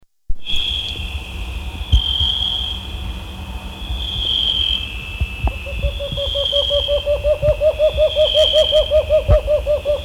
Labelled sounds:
Cinnamon Screech Owl (Megascops petersoni)
- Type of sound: song
- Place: ACP Abra Patricia-Alto Nieva, San Martín, Peru
- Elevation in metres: 1890
- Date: 2007-10-06 19:10